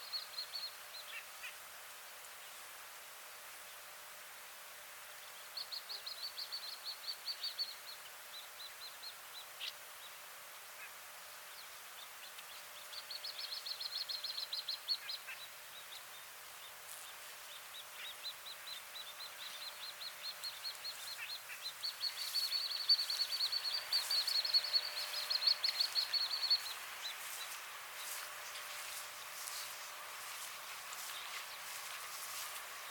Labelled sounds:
Little Grebe (Tachybaptus ruficollis)
- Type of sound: call